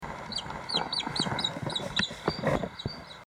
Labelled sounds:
Long-trained Nightjar (Macropsalis forcipata)
- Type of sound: flight call
- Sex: male
- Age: adult
- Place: Parque Natural Augusto Rushi, São José dos Campos, SP, Brazil
- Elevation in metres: 750
- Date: 2021-08-23 18:30